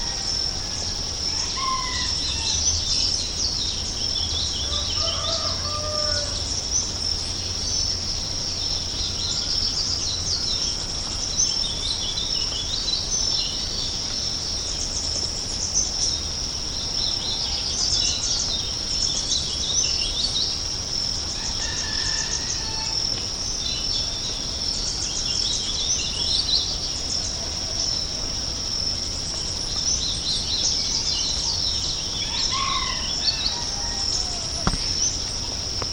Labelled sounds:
Brown-capped Vireo (Vireo leucophrys)
- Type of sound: song